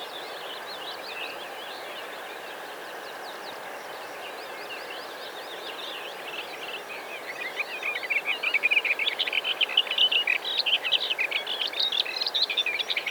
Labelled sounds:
Booted Warbler (Iduna caligata)
- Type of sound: song